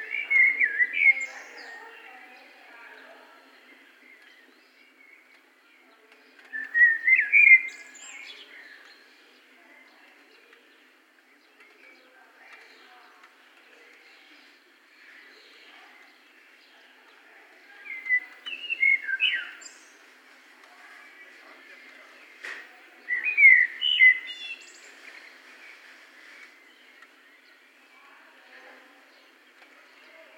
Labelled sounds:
Common Blackbird (Turdus merula)
- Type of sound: song